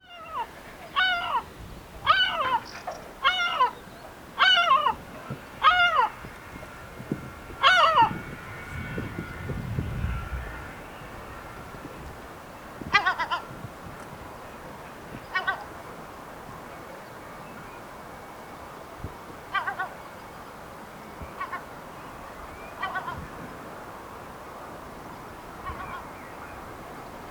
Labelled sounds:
Yellow-legged Gull (Larus michahellis)
- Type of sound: flight call
- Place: Salinas da Ribeira do Almargem, Tavira, Faro, Portugal
- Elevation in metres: 0
- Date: 2021-03-12 18:51